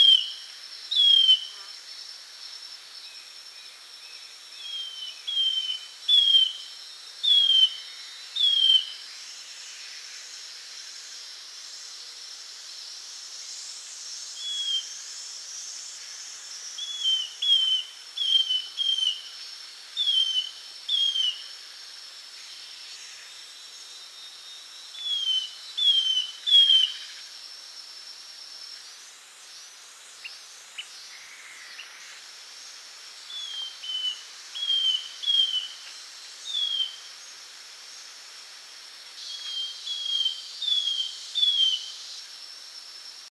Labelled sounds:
Alagoas Antwren (Myrmotherula snowi)